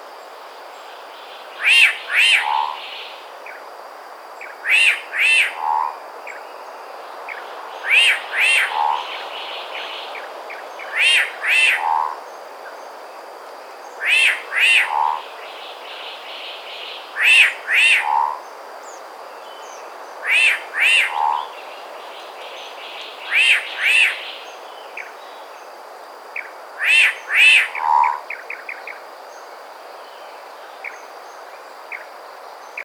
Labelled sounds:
Tropical Boubou (Laniarius major)
- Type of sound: song